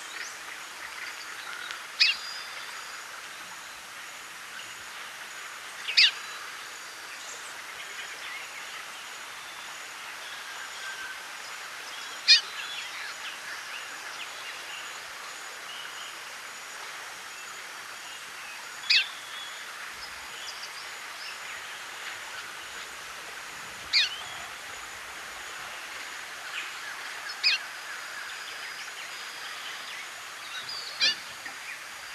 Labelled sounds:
Crimson-fronted Cardinal (Paroaria baeri)
- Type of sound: call